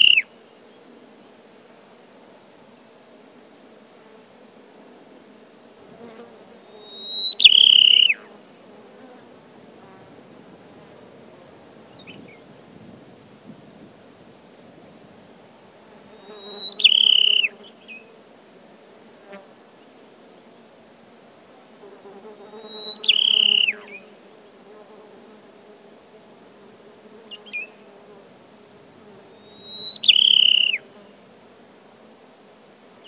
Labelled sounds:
African Rock Pipit (Anthus crenatus)
- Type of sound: song